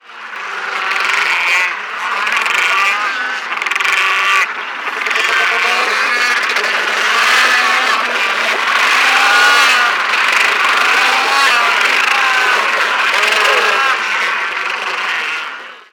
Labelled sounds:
Royal Penguin (Eudyptes schlegeli)
- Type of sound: call
- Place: Sandy Bay, Macquarie Island, Australia
- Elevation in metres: 30
- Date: 2017-11-19 12:33
- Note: Recording equipment: Marantz PMD-661 mkIII / Sennheiser ME 67 Recording modified with Audacity 2.2.0: - normalized (-1.0 dB) - high pass filter (400 Hz / rolloff 36 dB) - fade in /fade out